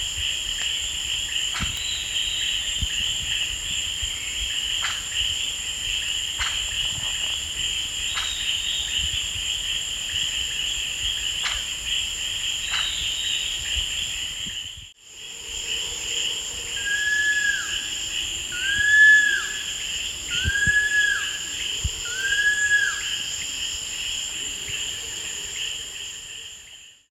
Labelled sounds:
Long-billed Woodcreeper (Nasica longirostris)
- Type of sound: call
- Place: Orellana: Laguna Añangu ('Napo Wildlife Center'), s-bank Río Napo, Ecuador
- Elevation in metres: 230
- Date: 1995-12-13 09:45